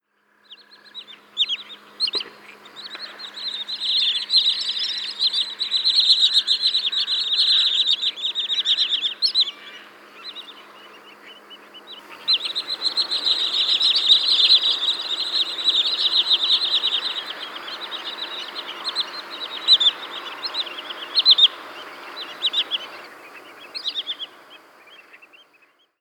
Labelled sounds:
Wood Sandpiper (Tringa glareola)
- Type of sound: alarm call
- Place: Calcinaro, Nogara, Verona, Veneto, Italy
- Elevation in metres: 20
- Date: 2018-05-06 18:30